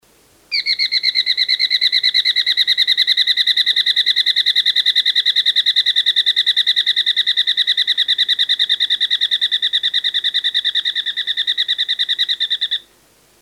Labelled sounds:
Paramillo Tapaculo (Scytalopus canus)
- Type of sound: complete song of adult male after playback
- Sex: male
- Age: adult
- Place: Antioquia: Páramo de Frontino camp 1, Colombia
- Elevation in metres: 3500
- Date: 2004-08-10 8:30
- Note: Similar to natural vocalizations. Collected later (ICN 35020). Tape ref. A 532-536